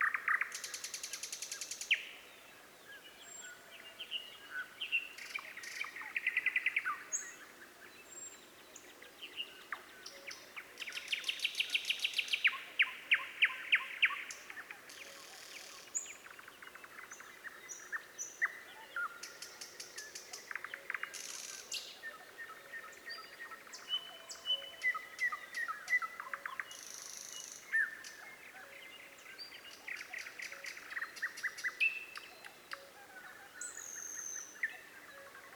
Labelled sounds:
Thrush Nightingale (Luscinia luscinia)
- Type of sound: song